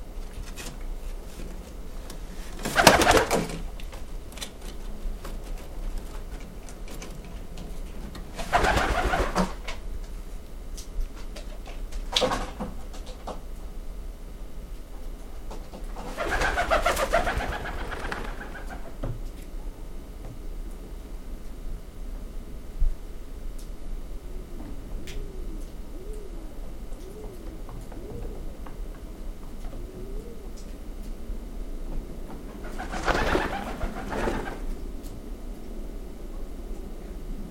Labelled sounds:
Rock Dove (Columba livia)
- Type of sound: call
- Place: Notre-Dame-de-l'Île-Perrot, Vaudreuil-Soulanges Regional County Municipality, Quebec, Canada
- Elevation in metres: 20
- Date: 2014-03-08 16:19
- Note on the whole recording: Pair of Feral Pigeons under a gazebo-type structure. One was gathering small twigs and bringing it to the other. At 0:37 one is vocalizing from rooftop. Recorded with a Sennheiser ME66/K6 mic on a Olympus LS-14 recorder Modifications: None